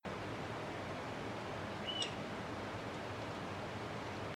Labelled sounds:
Eurasian Oystercatcher (Haematopus ostralegus)
- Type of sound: nocturnal flight call
- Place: Kisa Kulla (near Kisa), Kinda Municipality, Östergötlands län, Sweden
- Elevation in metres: 130
- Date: 2021-03-25 02:00